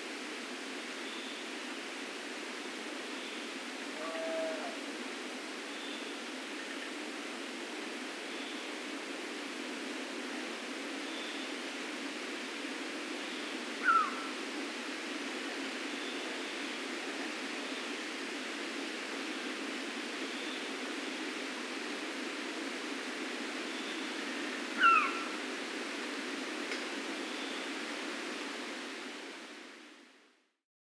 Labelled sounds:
Australian Owlet-nightjar (Aegotheles cristatus)
- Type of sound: call